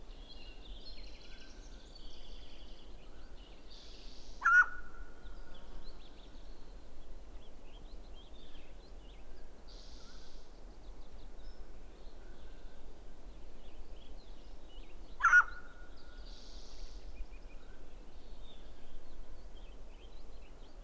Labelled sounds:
Mountain Quail (Oreortyx pictus)
- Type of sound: call
- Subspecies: pictus
- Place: Antelope Valley, Sierra County, California, United States
- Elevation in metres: 1620
- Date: 2010-06-15 07:15
- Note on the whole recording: main advertising call